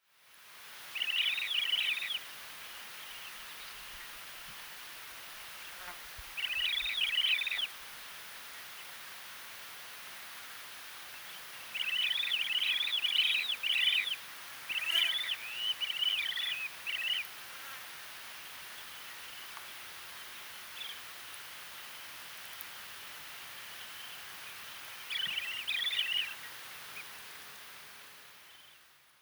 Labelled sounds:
White-throated Bee-eater (Merops albicollis)
- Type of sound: call
- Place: Richard Toll, Saint-Louis, Senegal
- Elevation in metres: 20
- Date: 2018-10-06 12:00